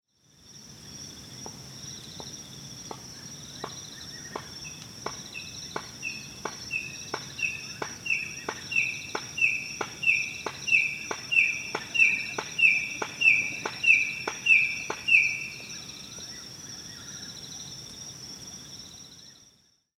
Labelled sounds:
Red-crested Korhaan (Lophotis ruficrista)
- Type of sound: song
- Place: Manyeleti Game Reserve, South Africa
- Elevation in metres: 360
- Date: 2023-08-31 22:30